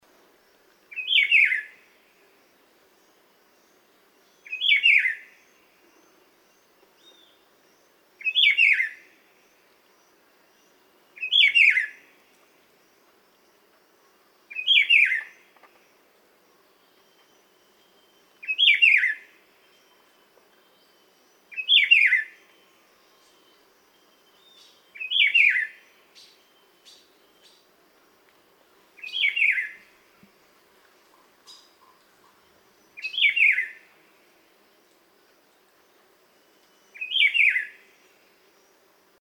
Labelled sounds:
Rufous-browed Peppershrike (Cyclarhis gujanensis)
- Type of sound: song
- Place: Serra dos Carajás. Rio Itacaiúnas, Brazil
- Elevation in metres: 200
- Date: 2005-10-28 12:47
- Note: open area in riverine vegetation